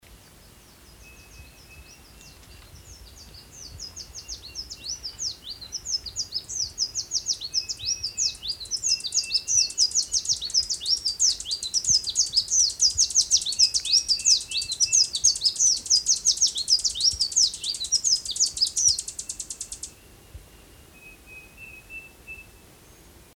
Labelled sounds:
Yellow-crowned Whitestart (Myioborus flavivertex)
- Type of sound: duet
- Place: Magdalena: San Lorenzo ridge, Sierra Nevada de Santa Marta, Colombia
- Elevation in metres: 2600
- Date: 2007-02-12 07:36
- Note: Humid forest. Krabbe (2008) cut 3. Tape reference: A 189-192